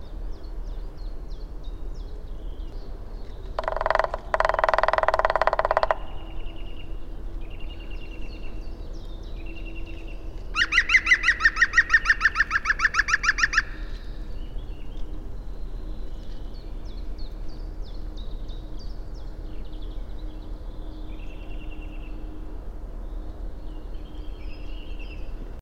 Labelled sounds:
European Green Woodpecker (Picus viridis)
- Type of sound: drumming